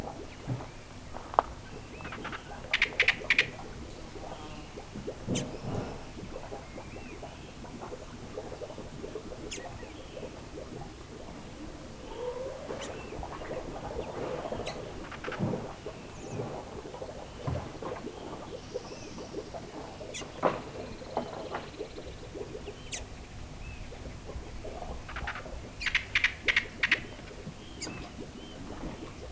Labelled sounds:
Chilean Mockingbird (Mimus thenca)
- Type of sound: call, song
- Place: Olmue, Marga Marga, Valparaíso, Chile
- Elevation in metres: 440
- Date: 2023-01-04 07:00